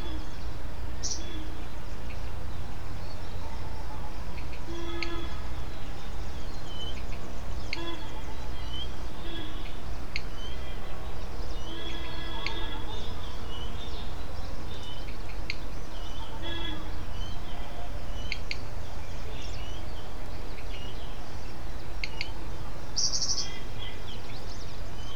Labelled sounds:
White-bellied Blue Robin (Sholicola albiventris)
- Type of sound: song